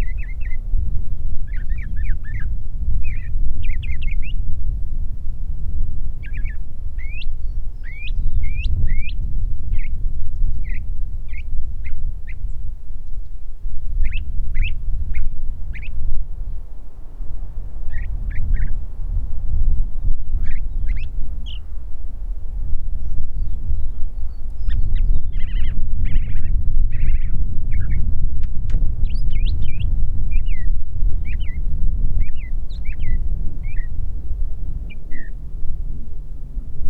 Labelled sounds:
Northern Mockingbird (Mimus polyglottos)
- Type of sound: song